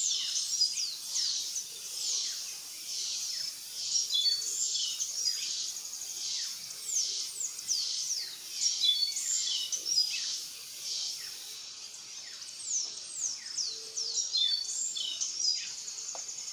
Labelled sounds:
Orange-billed Nightingale-Thrush (Catharus aurantiirostris)
- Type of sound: song